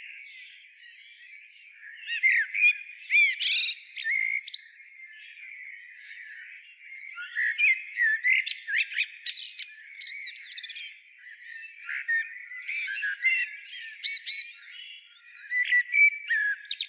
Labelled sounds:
Common Blackbird (Turdus merula)
- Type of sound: song